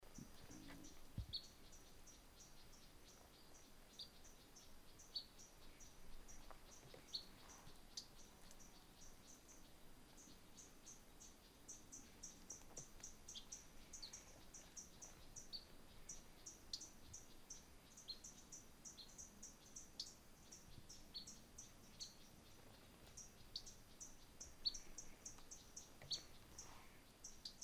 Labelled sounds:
Hammond's Flycatcher (Empidonax hammondii)
- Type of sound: call
- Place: Crest Trail, Chiricahua Mountains, United States
- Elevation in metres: 2700
- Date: 2010-09-06 09:49
- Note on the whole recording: calls of migrant; 2nd recording of this individual